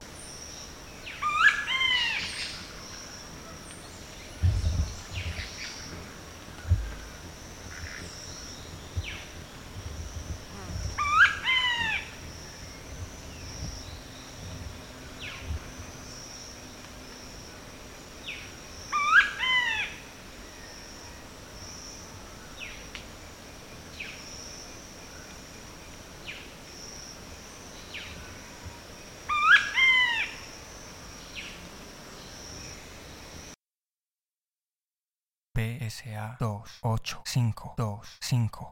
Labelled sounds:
Scaly-breasted Woodpecker (Celeus grammicus)
- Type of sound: song
- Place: Vichada, Cumaribo, Resguardo Unificado Selva de Matavén, Cuenca baja del caño Matavén, sector Matavén-Fruta, Colombia
- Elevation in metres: 190
- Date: 2007-04-21